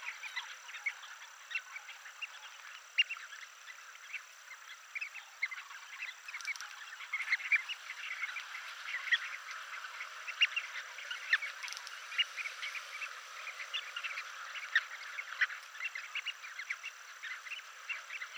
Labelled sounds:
Long-billed Dowitcher (Limnodromus scolopaceus)
- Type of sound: call